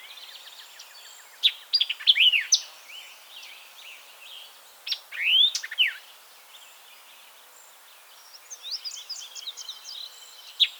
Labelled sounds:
White-eyed Vireo (Vireo griseus)
- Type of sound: song